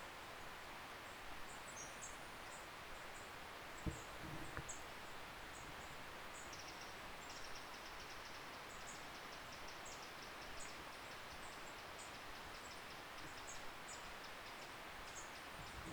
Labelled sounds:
Long-tailed Tit (Aegithalos caudatus)
- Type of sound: call